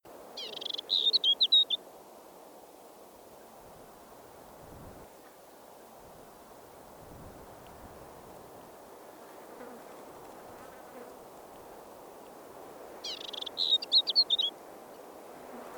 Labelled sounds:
African Desert Warbler (Curruca deserti)
- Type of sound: song
- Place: Douar Derkaoua, Errachidia Province, Meknès-Tafilalet, Morocco
- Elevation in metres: 750
- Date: 2016-04-04 11:00
- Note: ME66